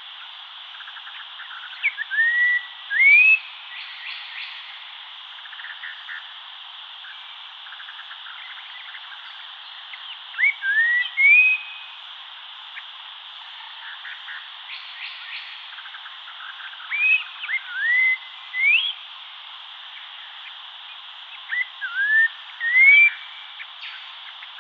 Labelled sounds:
Tanzanian Illadopsis (Illadopsis distans)